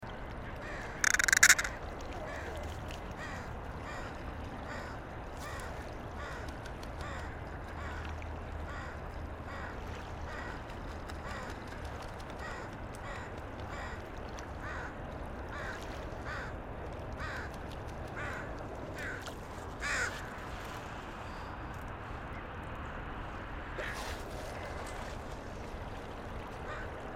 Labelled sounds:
American Crow (Corvus brachyrhynchos)
- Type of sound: call
- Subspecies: hesperis
- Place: Juanita Beach Park, King Co., Washington, United States
- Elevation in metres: 100
- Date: 2011-12-17 14:30
- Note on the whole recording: natural vocalization; quiet, atypical calls from a bird at close range on the ground